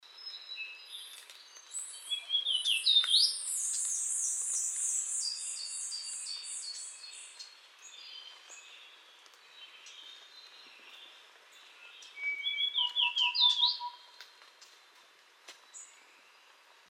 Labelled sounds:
White-eared Ground Sparrow (Melozone leucotis)
- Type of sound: call, interaction call
- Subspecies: occipitalis
- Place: Canada Honda, near El Triunfo, Chiapas, Mexico
- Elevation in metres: 1400
- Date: 2015-03-27 07:17